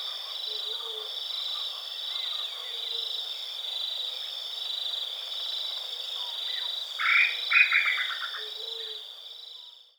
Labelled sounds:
Tataupa Tinamou (Crypturellus tataupa)
- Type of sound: song